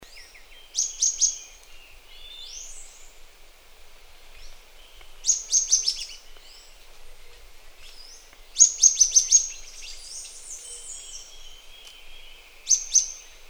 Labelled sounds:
Plain Xenops (Xenops minutus)
- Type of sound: canto
- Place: RPPN Gargaú, Santa Rita-PB, Paraíba, Brazil
- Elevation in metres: 30
- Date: 2015-02-19 07:20